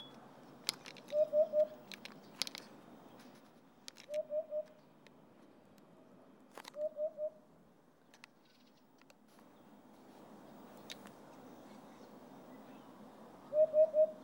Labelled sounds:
African Hoopoe (Upupa africana)
- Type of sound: call
- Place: Fleurdal, Bloemfontein, Free State, South Africa
- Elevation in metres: 1400
- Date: 2011-12-01 09:30
- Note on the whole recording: male calling